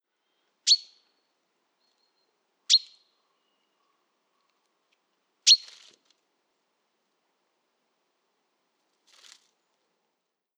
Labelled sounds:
Common Chaffinch (Fringilla coelebs)
- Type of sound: call
- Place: Stor-Bränntjärnmyran, Vindeln Municipality, Västerbottens län, Sweden
- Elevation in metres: 220
- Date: 2021-09-27 08:00